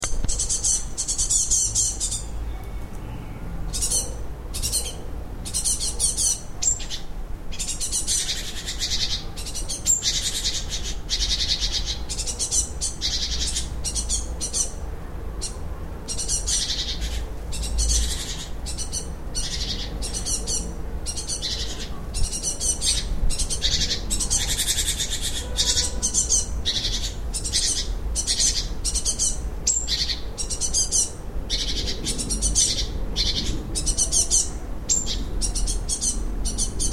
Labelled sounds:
Great Tit (Parus major)
- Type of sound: call (young asking for food + 1 adult)
- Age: adult
- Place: Brussels, Belgium
- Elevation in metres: 88
- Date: 2011-05-17 19:46